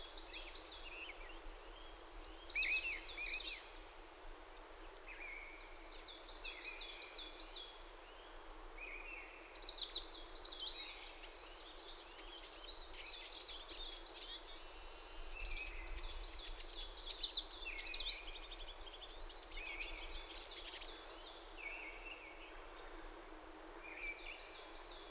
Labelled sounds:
Eurasian Treecreeper (Certhia familiaris)
- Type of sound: song